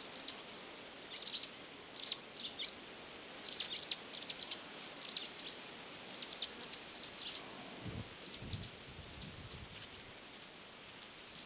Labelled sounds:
Barn Swallow (Hirundo rustica)